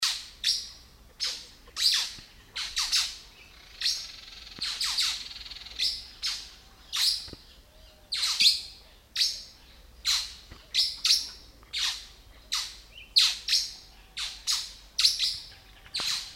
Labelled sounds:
Black-headed Saltator (Saltator atriceps)
- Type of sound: call, song
- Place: Pueblo Nuevo, Francisco Morazán, Honduras
- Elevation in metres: 750
- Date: 2015-12-28 06:30